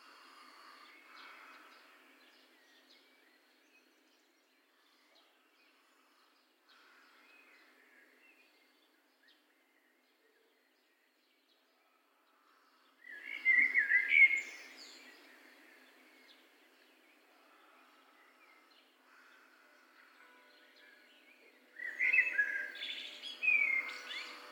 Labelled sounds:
Common Blackbird (Turdus merula)
- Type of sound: song